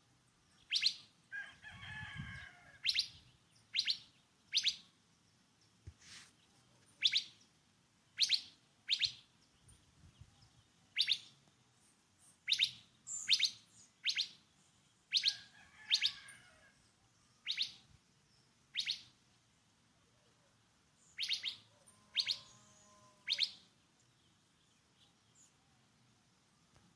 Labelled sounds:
Curve-billed Thrasher (Toxostoma curvirostre)